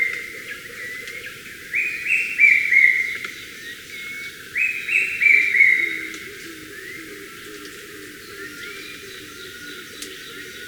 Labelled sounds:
Barred Long-tailed Cuckoo (Cercococcyx montanus)
- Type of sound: song